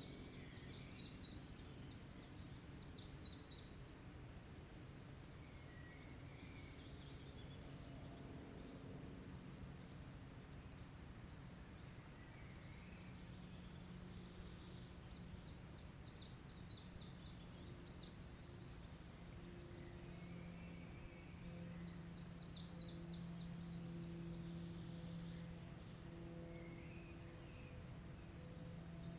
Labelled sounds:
Common Chiffchaff (Phylloscopus collybita)
- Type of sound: song